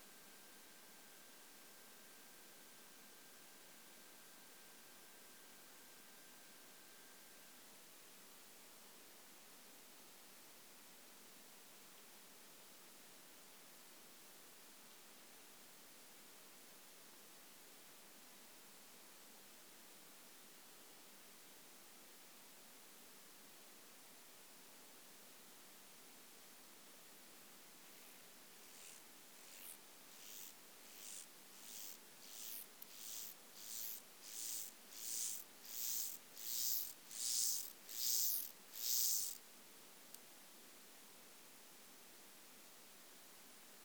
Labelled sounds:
Mottled Grasshopper (Myrmeleotettix maculatus)
- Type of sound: calling song